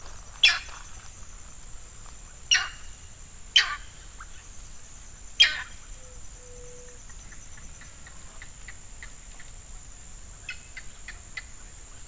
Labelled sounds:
Striated Heron (Butorides striata)
- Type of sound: ID certainty 100%. (Archiv. tape 377 side B track 30 seq. A)